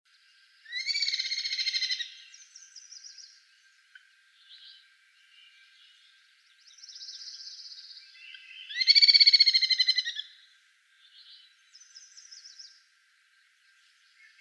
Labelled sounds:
Merlin (Falco columbarius)
- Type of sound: call
- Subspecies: suckleyi
- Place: Meziadin Lake Provincial Park, British Columbia, Canada
- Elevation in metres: 260
- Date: 2014-06-25 06:41
- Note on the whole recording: 11th recording of long series of a nesting pair; shorter calls certainly came from adults; calls that sounded like begging calls came from a bird that was not seen well but could fly and was adult sized (it is late June; could be fledged begging young); this recording: perched, then in flight around/after 0:50 as I was frantically adjusting the gain; carrying a dead mouse toward the nest tree, then perched